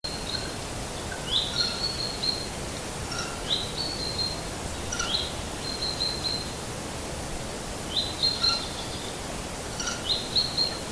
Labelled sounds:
Eurasian Jay (Garrulus glandarius)
- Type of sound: call, mimicry/imitation
- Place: Toivakka, Central Finland, Finland
- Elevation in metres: 30
- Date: 2021-04-17 8:00